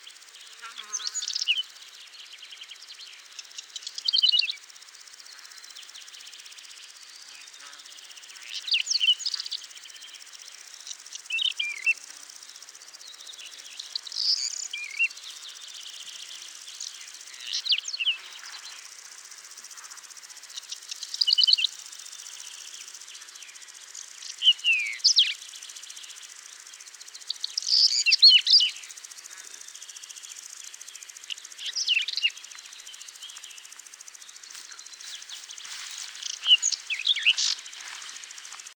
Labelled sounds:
Whinchat (Saxicola rubetra)
- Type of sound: song